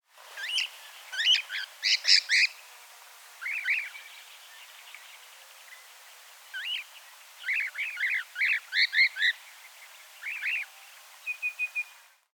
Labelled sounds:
Cockatiel (Nymphicus hollandicus)
- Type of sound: call
- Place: White Cliffs, Central Darling Shire Council, New South Wales, Australia
- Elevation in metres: 160
- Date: 2020-08-24 07:30